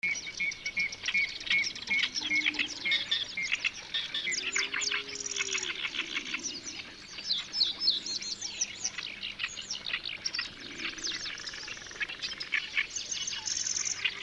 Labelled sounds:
Brown-cheeked Rail (Rallus indicus)
- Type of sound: song
- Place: Ikh Tashgay, Dornod, Mongolia
- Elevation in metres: 700
- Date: 2015-06-15 06:00
- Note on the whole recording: Lazy song, pitch (little over 2 kHz) suitable for indicus